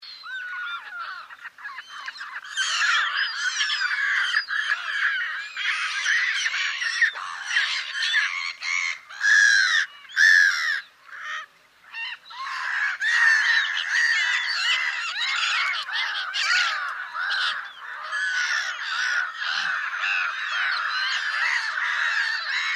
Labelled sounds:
Black-headed Gull (Chroicocephalus ridibundus)
- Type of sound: call
- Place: Estany d'Ivars-Vilasana, El Pla d'Urgell, Catalunya, Spain
- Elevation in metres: 240
- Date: 2016-08-31 14:42